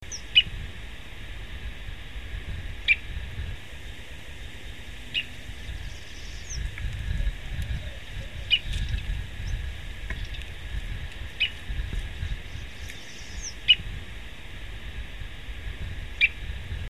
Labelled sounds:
Masked Water Tyrant (Fluvicola nengeta)
- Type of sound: call
- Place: Parque Ecológico da Raposa, Apucarana - PR, Brazil
- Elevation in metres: 730
- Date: 2010-07-15 11:05